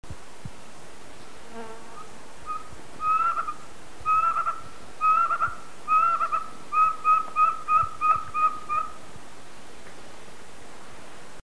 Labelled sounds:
Andean Pygmy Owl (Glaucidium jardinii)
- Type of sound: song
- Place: Montana Negra, above Miraflores, s. Cordillera del Condor, Cajamarca, Peru
- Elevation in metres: 2300
- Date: 2003-08-18 8:00